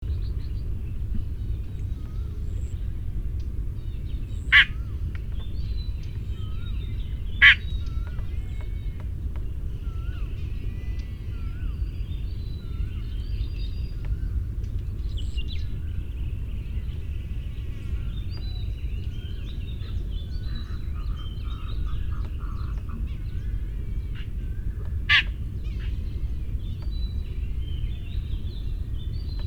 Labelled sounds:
Clamorous Reed Warbler (Acrocephalus stentoreus)
- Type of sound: call
- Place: Agassim-Nerve Zuari Bank, Goa, India
- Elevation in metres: 0
- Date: 2011-03-29 10:06